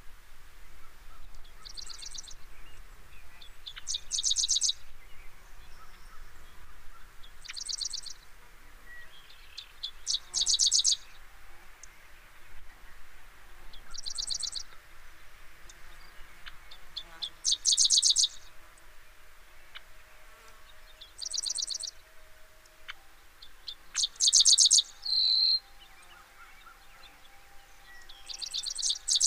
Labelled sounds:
Dickcissel (Spiza americana)
- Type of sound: song